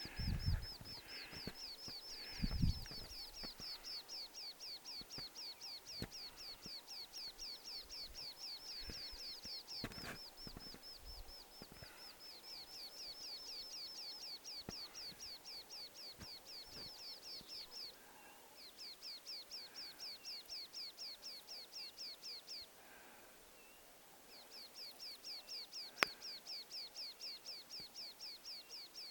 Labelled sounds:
Rufous-eared Warbler (Malcorus pectoralis)
- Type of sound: call
- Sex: male
- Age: adult
- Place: Florisbad Quarternary Research Station, patch with karroid shrubs and thorn trees, Soutpan, Free State, South Africa
- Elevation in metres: 1300
- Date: 2023-09-21 18:00
- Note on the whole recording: Respond on playback. calling from low bush